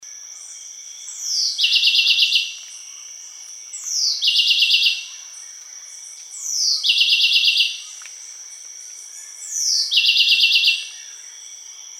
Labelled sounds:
White-breasted Wood Wren (Henicorhina leucosticta)
- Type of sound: song
- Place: Valley in Cordillera Escalera, San Martin, Peru
- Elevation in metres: 750
- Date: 2013-06-17 08:00
- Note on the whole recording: Response to playback from an individual about 0-2m up in understory of mature upper tropical forest